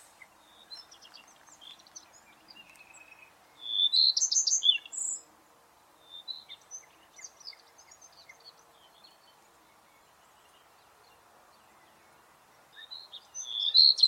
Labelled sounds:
Common Redstart (Phoenicurus phoenicurus)
- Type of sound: song